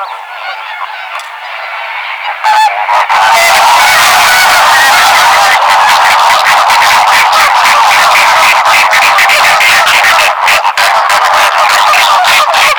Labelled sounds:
Greater Flamingo (Phoenicopterus roseus)